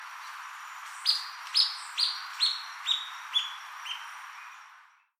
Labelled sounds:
Olivaceous Woodcreeper (Sittasomus griseicapillus)
- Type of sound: song
- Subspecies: sylviellus
- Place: Green Trail, Reserva Ecológica de Guapiaçu, RJ, Brazil
- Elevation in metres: 170
- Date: 2015-08-20